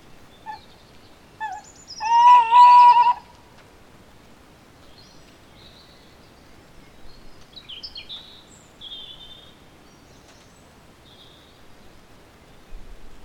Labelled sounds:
Tawny Owl (Strix aluco)
- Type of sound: song